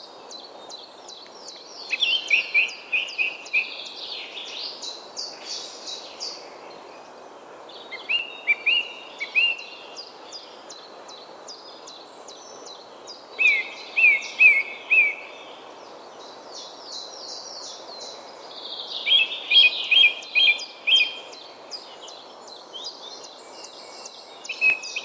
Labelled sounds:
Song Thrush (Turdus philomelos)
- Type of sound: song